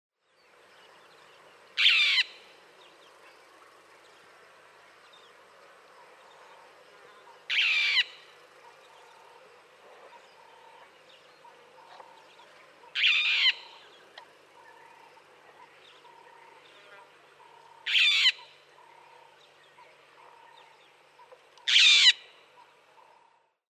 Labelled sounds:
Meves's Starling (Lamprotornis mevesii)
- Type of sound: call
- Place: Punda Maria area, Kruger National Park, Limpopo, South Africa
- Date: 2013-02-06 16:00